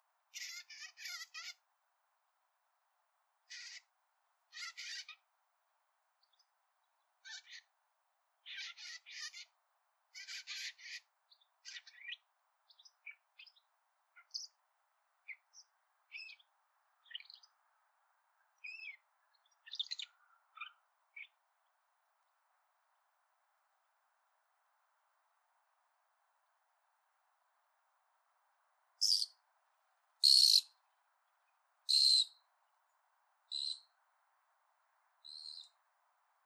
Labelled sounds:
Great Grey Shrike (Lanius excubitor)
- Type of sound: call, song
- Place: Dahme-Spreewald (near Bestensee), Brandenburg, Germany
- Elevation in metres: 40
- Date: 2022-11-01 07:48